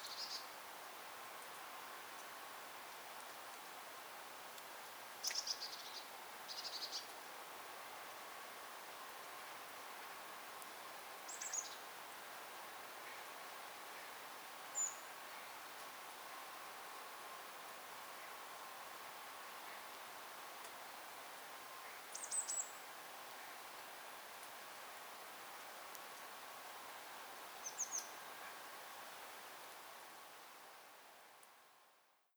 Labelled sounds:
Eurasian Blue Tit (Cyanistes caeruleus)
- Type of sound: call